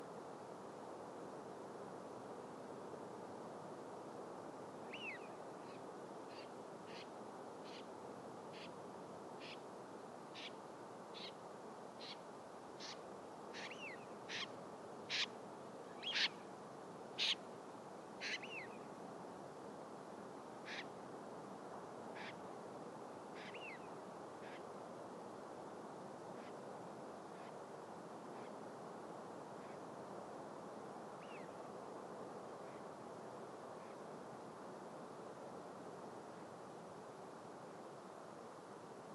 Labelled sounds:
Common Snipe (Gallinago gallinago)
- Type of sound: nocturnal flight call
- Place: Barleycove, County Cork, Ireland
- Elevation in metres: 0
- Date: 2022-12-15 04:00